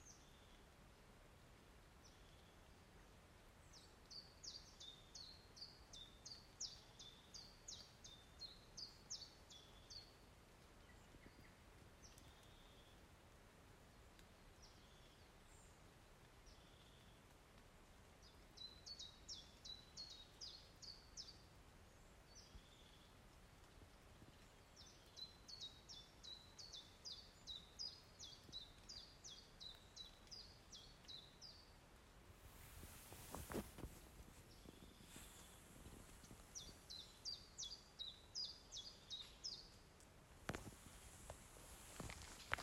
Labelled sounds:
Common Chiffchaff (Phylloscopus collybita)
- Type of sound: song